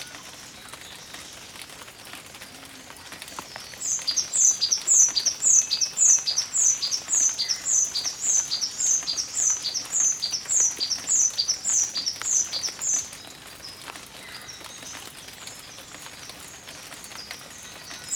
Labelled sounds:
White-browed Scrubwren (Sericornis frontalis)
- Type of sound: song